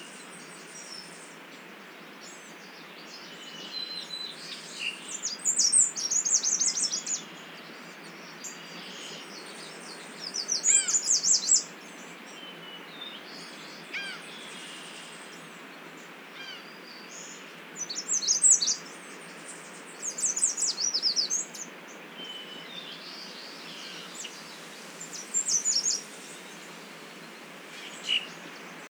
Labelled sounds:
American Redstart (Setophaga ruticilla)
- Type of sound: song